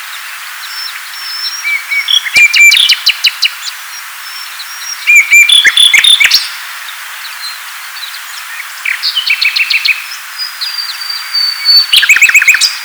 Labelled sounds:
Common Nightingale (Luscinia megarhynchos)
- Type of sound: song